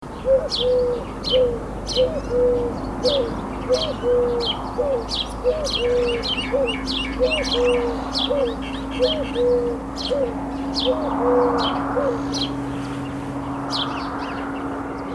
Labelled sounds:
Eurasian Collared Dove (Streptopelia decaocto)
- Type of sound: song
- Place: Karaulbazar District, Bukhara Province, Uzbekistan
- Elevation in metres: 220
- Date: 2014-05-08 18:00